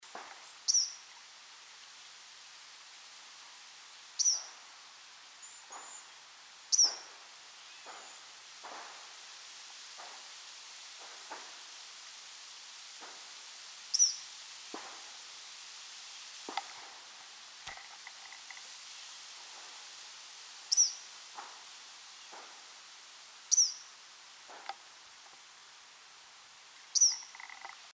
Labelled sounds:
Eastern Kingbird (Tyrannus tyrannus)
- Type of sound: call
- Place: Bald Mountain Park, South RA, Oakland County, MI, United States
- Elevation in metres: 280
- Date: 2016-06-26 09:00